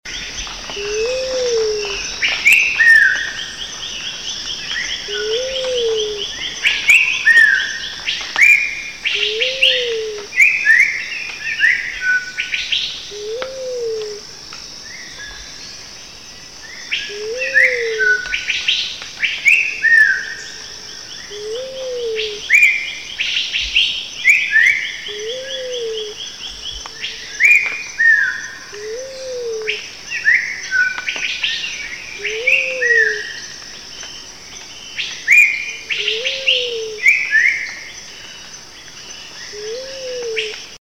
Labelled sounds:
Luzon Bleeding-heart (Gallicolumba luzonica)
- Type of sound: song
- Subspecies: griseolateralis
- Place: Luzon, Cagayan Province, Isabella, Sierra Madre Mts., Mt. Hamut, Philippines
- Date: 1997-05-23
- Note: lost the original and this is a copy kindly provided to me by Des Allen